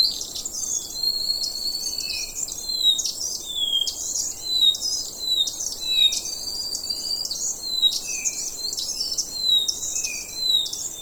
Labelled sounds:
Giant White-eye (Megazosterops palauensis)
- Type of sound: song